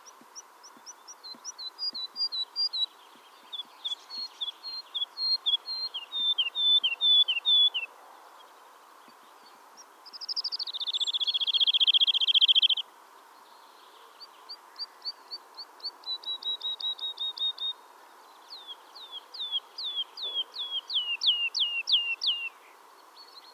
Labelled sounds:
Woodlark (Lullula arborea)
- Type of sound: song